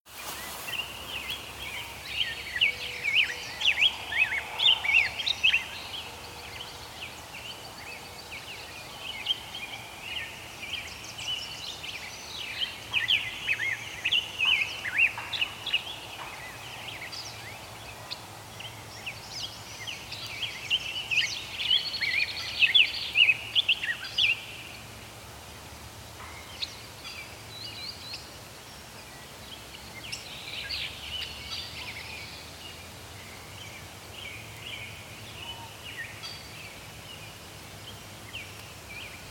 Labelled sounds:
Black-headed Grosbeak (Pheucticus melanocephalus)
- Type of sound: song
- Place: Morningtide Open Space, Marrowstone, Jefferson County, Washington, United States
- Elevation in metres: 20
- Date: 2021-05-11 09:30